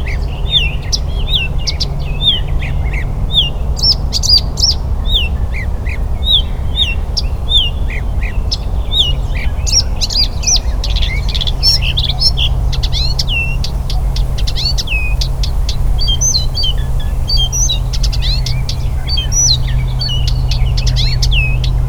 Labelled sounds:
Blyth's Reed Warbler (Acrocephalus dumetorum)
- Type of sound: song